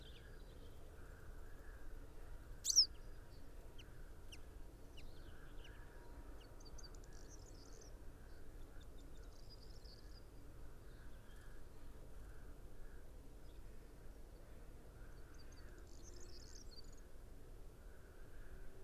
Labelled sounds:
Western Yellow Wagtail (Motacilla flava)
- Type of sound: call, flight call
- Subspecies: flavissima
- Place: Ryedale District, (near West Lutton), North Yorkshire, England, United Kingdom
- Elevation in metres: 90
- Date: 2010-07-24 06:49